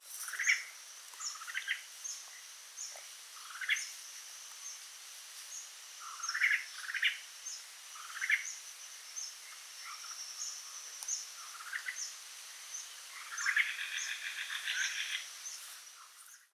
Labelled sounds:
Collared Babbler (Gampsorhynchus torquatus)
- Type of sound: call
- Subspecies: torquatus
- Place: Tambon Mae Ai, Amphoe Mae Ai, Chang Wat Chiang Mai, Thailand
- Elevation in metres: 1400
- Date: 2021-12-25 09:30